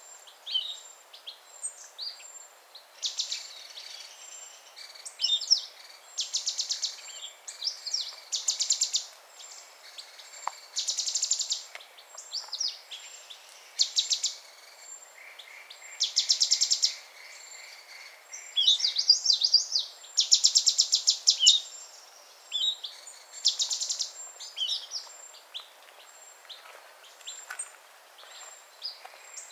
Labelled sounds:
Blue-winged Minla (Actinodura cyanouroptera)
- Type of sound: call